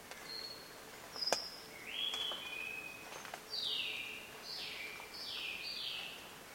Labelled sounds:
Spot-throat (Modulatrix stictigula)
- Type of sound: song
- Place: Dibililo camp, Mafwemiro forest, Mpwapwa, Dodoma Region, Tanzania
- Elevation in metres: 1972
- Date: 2019-06-24 07:25